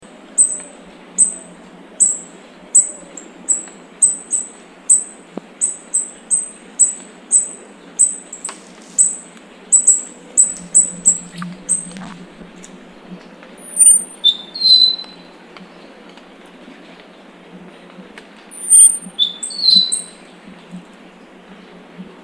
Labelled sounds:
White-striped Warbler (Myiothlypis leucophrys)
- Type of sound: call, song
- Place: Araraquara, São Paulo, Brazil
- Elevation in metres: 600
- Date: 2011-06-18 07:00